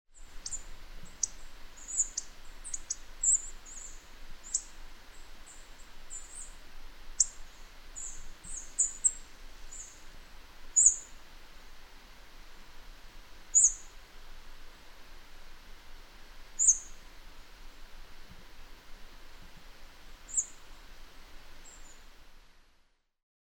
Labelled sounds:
Hawfinch (Coccothraustes coccothraustes)
- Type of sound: call
- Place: Treignes, Namur, Belgium
- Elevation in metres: 280
- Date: 2022-01-24 11:30